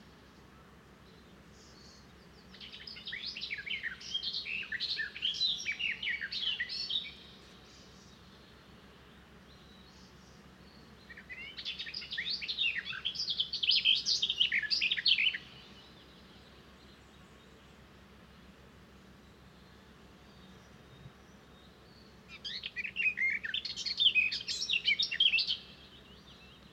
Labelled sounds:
Garden Warbler (Sylvia borin)
- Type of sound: song